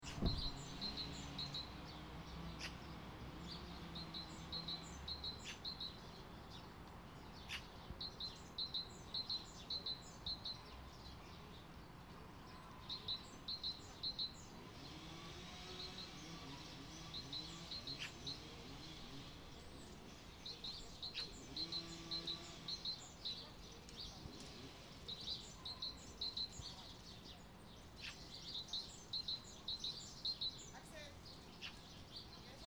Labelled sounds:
Great Tit (Parus major)
- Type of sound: song
- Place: Área Metropolitalitana y Corredor del Henares (near Madrid), Madrid, Comunidad de Madrid, Spain
- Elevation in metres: 650
- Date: 2018-03-18 09:30
- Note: Recorded on a Tascam DR-05 using a Polsen SCL-1075 microphone, amplified on GarageBand. Individual singing in noisy, urban environment from mid-story on pine tree. Overcast, cool day. Lawn equipment and passers by can be heard in background